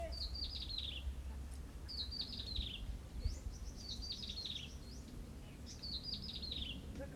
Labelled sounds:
Yellow-bellied Prinia (Prinia flaviventris)
- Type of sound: song
- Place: Linchunling Forest Park, Sanya, Hainan, China
- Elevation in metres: 140
- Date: 2023-02-14 11:00